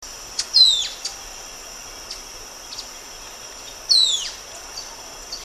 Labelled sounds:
Social Flycatcher (Myiozetetes similis)
- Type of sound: song
- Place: Rancho Naturalista, Costa Rica
- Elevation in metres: 900
- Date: 2004-03-07